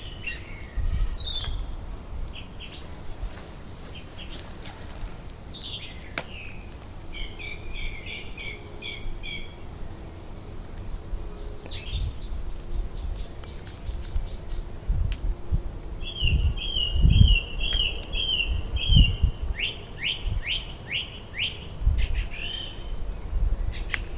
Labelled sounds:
Song Thrush (Turdus philomelos)
- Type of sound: song